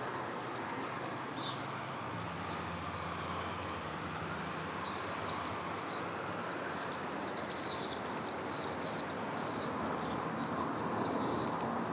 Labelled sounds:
Pallid Swift (Apus pallidus)
- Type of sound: flight call